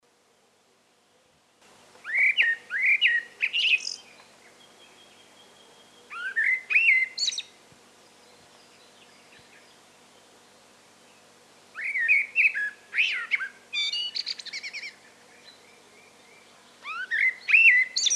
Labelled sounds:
Common Blackbird (Turdus merula)
- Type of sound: song
- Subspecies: aterrimus
- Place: Crimea, Mys Martyan, Ukraine
- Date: 2004-04-27 5:30